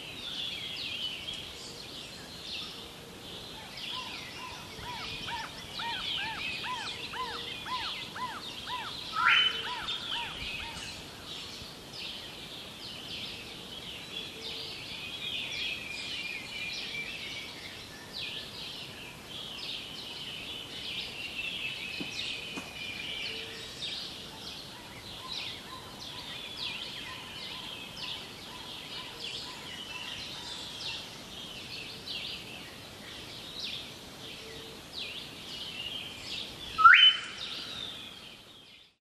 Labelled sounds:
Pale-browed Tinamou (Crypturellus transfasciatus)
- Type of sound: song